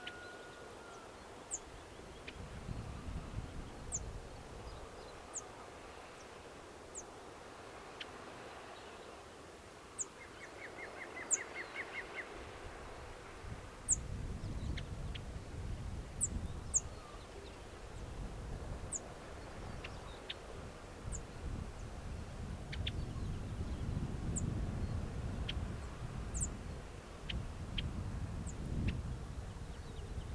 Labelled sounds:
Rock Bunting (Emberiza cia)